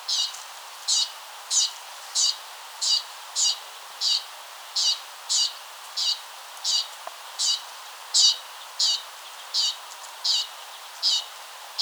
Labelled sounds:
Common Redpoll (Acanthis flammea)
- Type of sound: begging call
- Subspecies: rostrata
- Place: Vatnajoekull National Park, East, Iceland
- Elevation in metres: 140
- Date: 2018-08-10 08:00